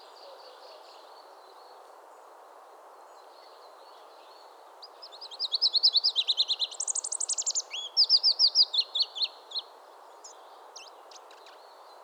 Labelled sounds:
Pallas's Leaf Warbler (Phylloscopus proregulus)
- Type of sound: song